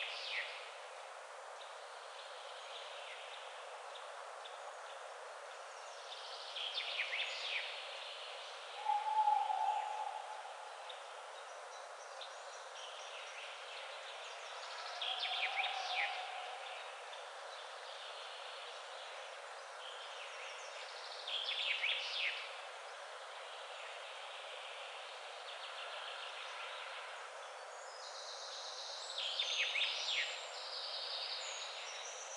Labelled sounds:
Common Chaffinch (Fringilla coelebs)